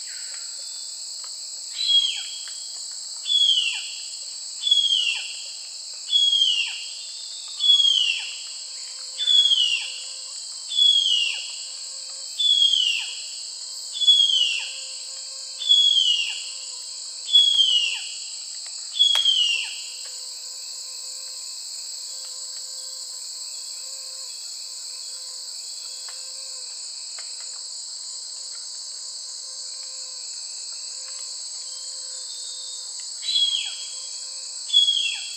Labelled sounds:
Harpy Eagle (Harpia harpyja)
- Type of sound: begging call